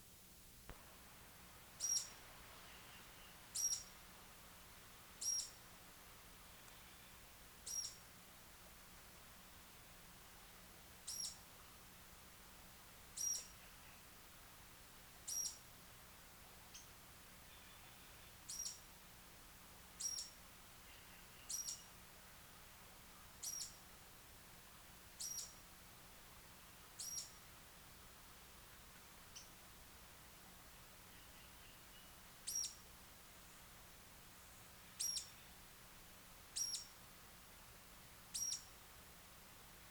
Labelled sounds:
Rufous-breasted Flycatcher (Leptopogon rufipectus)
- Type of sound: song
- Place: Alto Bonito, Cañón del río Barbas, Vereda Cruces, Filandia, Quindío, Colombia
- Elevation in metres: 1850
- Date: 2009-03-13 10:10
- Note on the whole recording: Reference: OHM052 A2336